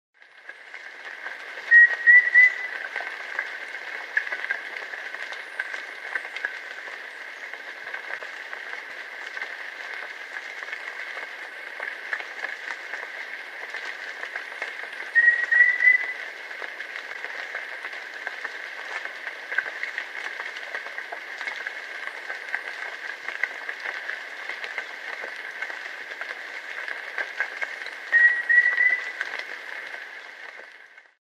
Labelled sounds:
Yellow-breasted Antpitta (Grallaria flavotincta)
- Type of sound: song
- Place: Carchi: Chilma Alto, Ecuador
- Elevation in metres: 2175
- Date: 2002-03-09 08:05